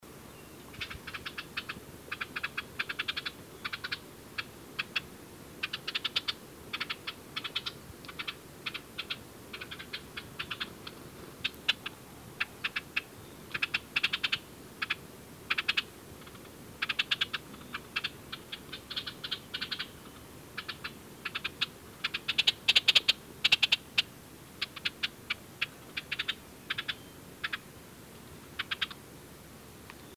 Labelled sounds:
Bar-winged Wood Wren (Henicorhina leucoptera)
- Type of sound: alarm
- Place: Zamora-Chinchipe: Chinapinza at 1700 m, Ecuador
- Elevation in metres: 1700
- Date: 1990-09-10